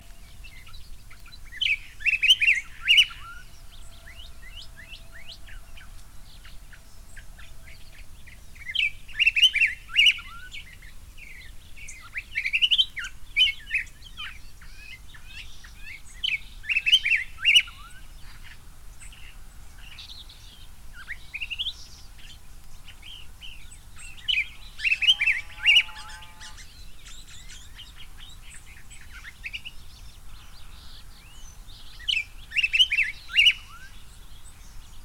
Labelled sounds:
Yellow Grosbeak (Pheucticus chrysopeplus)
- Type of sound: song
- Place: La Noria Road, Sinaloa, Mexico
- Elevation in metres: 0
- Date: 2002-04-05 07:00
- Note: ID certainty 100%. (Archiv. tape 146 side B track 32 seq. A)